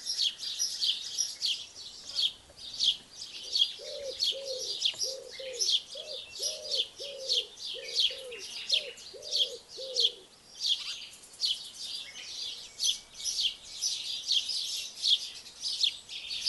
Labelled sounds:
House Sparrow (Passer domesticus)